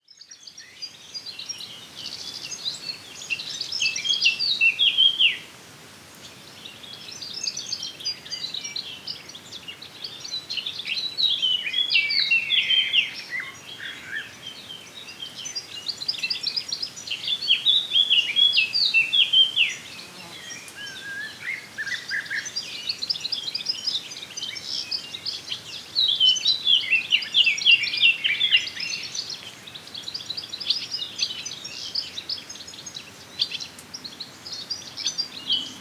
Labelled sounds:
Eurasian Blackcap (Sylvia atricapilla)
- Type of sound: song
- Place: Entroncamento da Ribeira da Assêca e Pego do Inferno, Tavira, Faro, Portugal
- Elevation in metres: 10
- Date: 2020-05-26 09:32